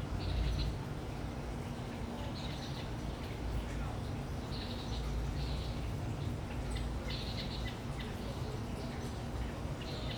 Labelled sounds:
Antillean Nighthawk (Chordeiles gundlachii)
- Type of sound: call